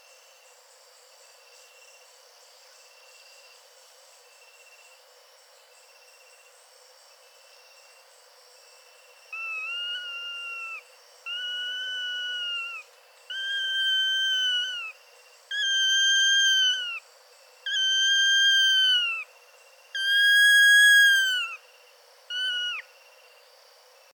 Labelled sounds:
Long-billed Woodcreeper (Nasica longirostris)
- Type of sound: song